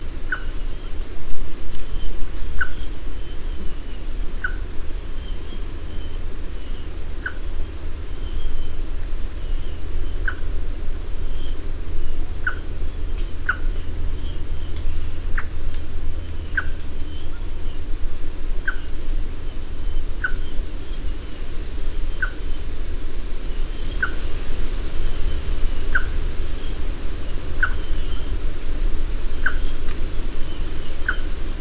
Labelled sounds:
Black-headed Trogon (Trogon melanocephalus)
- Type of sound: call
- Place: Ixhuatlan del Sureste, Veracruz, Mexico
- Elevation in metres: 30
- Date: 2013-09-08 17:00
- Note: Photographed